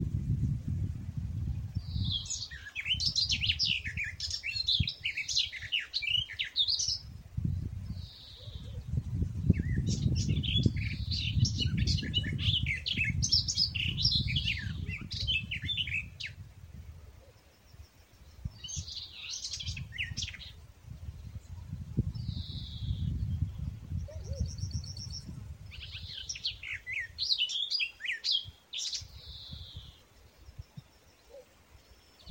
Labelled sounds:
Garden Warbler (Sylvia borin)
- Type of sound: song
- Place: Ludwigsburg (near Schwieberdingen), Stuttgart, Baden-Württemberg, Germany
- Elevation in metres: 280
- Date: 2021-07-09 13:30